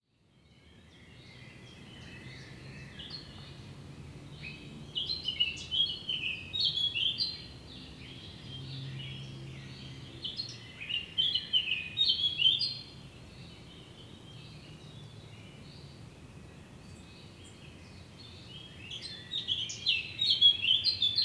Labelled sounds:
Eurasian Blackcap (Sylvia atricapilla)
- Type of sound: song
- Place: Naturpark Stromberg-Heuchelberg, Baden-Württemberg, Germany
- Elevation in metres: 400
- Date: 2020-05-30 17:38
- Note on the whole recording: Unattended recording from frequently used forest track in mixed forest. Equipment: Sony PCM-D100. Not exact location. Extract of XC686400